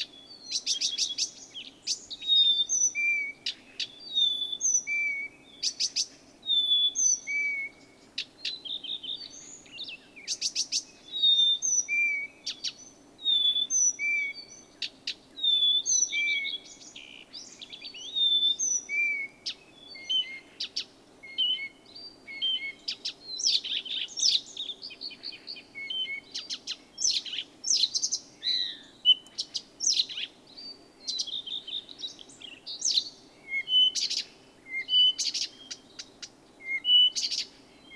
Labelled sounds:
Blyth's Reed Warbler (Acrocephalus dumetorum)